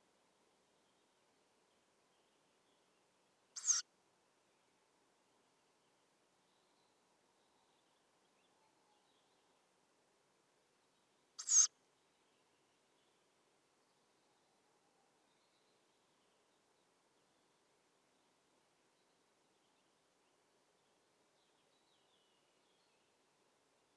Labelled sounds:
Tawny Owl (Strix aluco)
- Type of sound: begging call